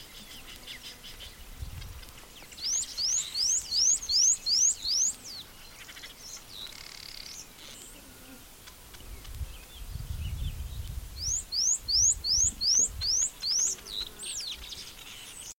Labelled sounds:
Cape Penduline Tit (Anthoscopus minutus)
- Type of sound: call
- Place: Grahamstown, Western District, Eastern Cape, South Africa
- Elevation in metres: 600
- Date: 2015-09-06 15:30